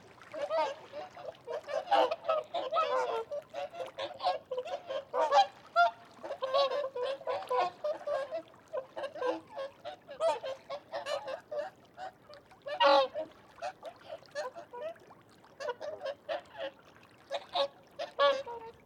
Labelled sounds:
Whooper Swan (Cygnus cygnus)
- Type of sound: call